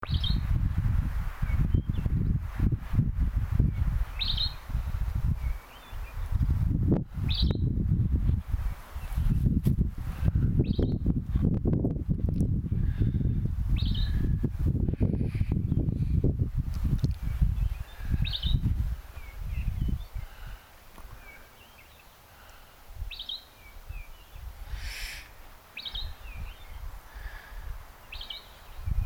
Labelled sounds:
Sombre Greenbul (Andropadus importunus)
- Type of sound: call
- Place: Schnell Kop, haernertsburg, Limpopo, South Africa
- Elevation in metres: 1900
- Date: 2018-11-21 07:00